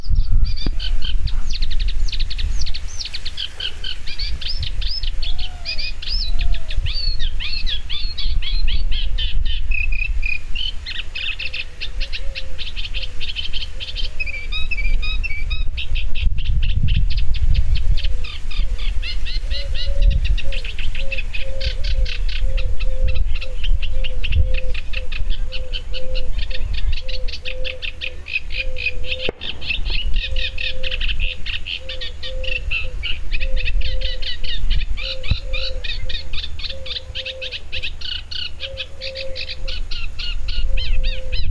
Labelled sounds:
Eurasian Reed Warbler (Acrocephalus scirpaceus)
- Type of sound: song
- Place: Montsià (near Riumar), Tarragona, Catalunya, Spain
- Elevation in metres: 0
- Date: 2021-06-13 09:00